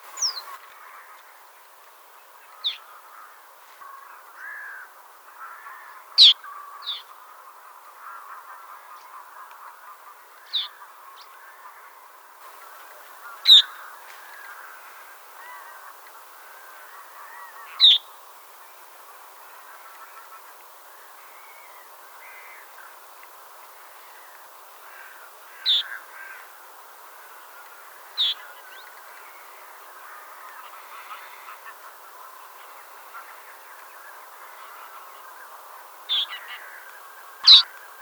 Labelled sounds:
Common Reed Bunting (Emberiza schoeniclus)
- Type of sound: call
- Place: Diaccia Botrona marsh, Castiglione della Pescaia, Italy
- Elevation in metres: 0
- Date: 2009-02-14 16:00